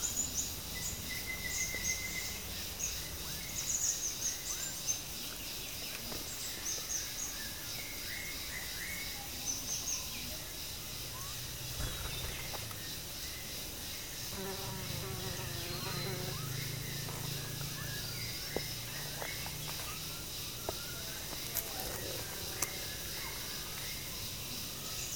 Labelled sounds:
Malayan Partridge (Arborophila campbelli)
- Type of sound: call